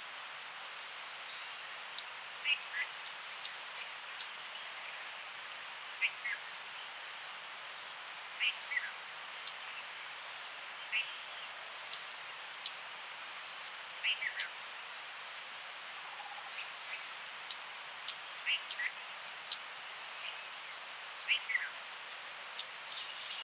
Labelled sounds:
Pale-billed Flowerpecker (Dicaeum erythrorhynchos)
- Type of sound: call